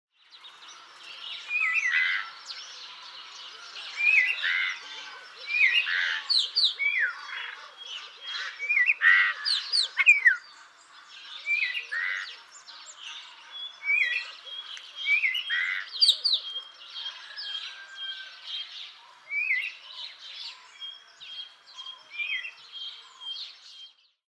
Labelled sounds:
White-winged Cliff Chat (Monticola semirufus)
- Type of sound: song
- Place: Lake Bishoftu, Ethiopia
- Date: 2015-12-19 7:00